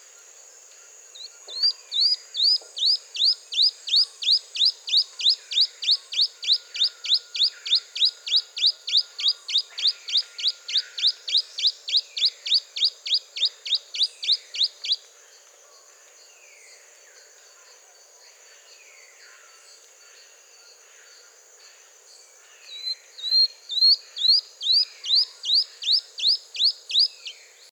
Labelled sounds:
Plain-throated Antwren (Isleria hauxwelli)
- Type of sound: song